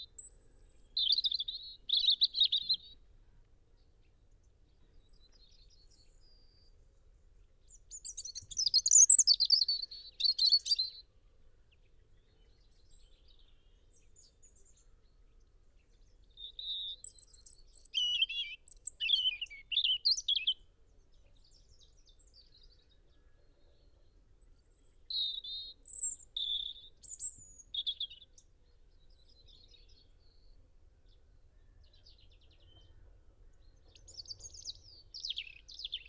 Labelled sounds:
European Robin (Erithacus rubecula)
- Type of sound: song
- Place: Ryedale District (near West Lutton), North Yorkshire, England, United Kingdom
- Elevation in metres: 100
- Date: 2018-02-18 08:02